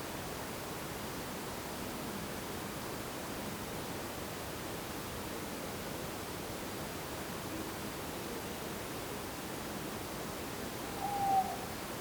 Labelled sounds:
Tawny Owl (Strix aluco)
- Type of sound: song